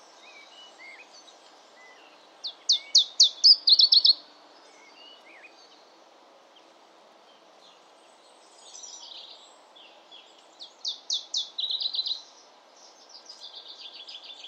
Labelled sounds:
Iberian Chiffchaff (Phylloscopus ibericus)
- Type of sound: song